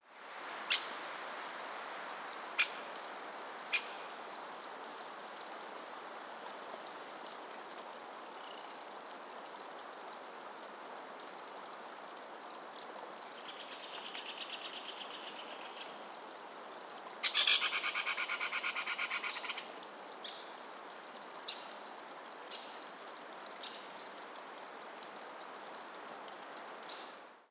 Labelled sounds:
Great Spotted Woodpecker (Dendrocopos major)
- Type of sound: call
- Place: Sainte-Colombe-sur-Guette, Aude, Occitanie, France
- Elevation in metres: 1200
- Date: 2021-02-28 11:20